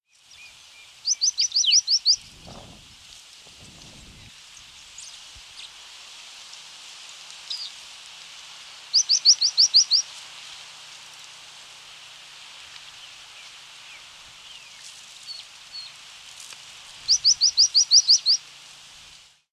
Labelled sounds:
White-browed Gnatcatcher (Polioptila bilineata)
- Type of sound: song
- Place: Bosque Pomac, Lambayeque, Peru
- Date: 2008-01-11 14:00
- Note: ID certainty 100%. (Archiv. tape 528 side A track 143 seq. A)